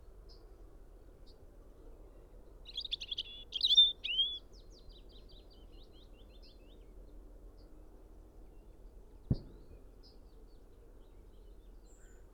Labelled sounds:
European Robin (Erithacus rubecula)
- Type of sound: song
- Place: Ryedale District (near West Lutton), North Yorkshire, England, United Kingdom
- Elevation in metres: 100
- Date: 2017-04-19 07:40